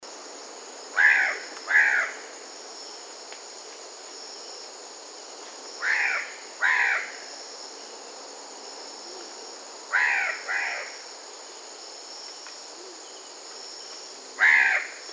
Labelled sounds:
Small Crow (Corvus samarensis)
- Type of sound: call
- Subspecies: samarensis
- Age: adult
- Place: Near waterfall trail, Samar National Park, Eastern Visayas, Philippines
- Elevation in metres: 190
- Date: 2020-02-22 07:51